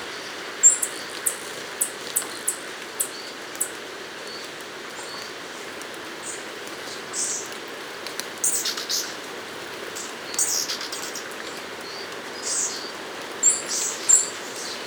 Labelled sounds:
Marvelous Spatuletail (Loddigesia mirabilis)
- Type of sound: call, flight call
- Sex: male
- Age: adult
- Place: Huembo, Amazonas, Peru
- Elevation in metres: 2100
- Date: 2022-11-16 12:30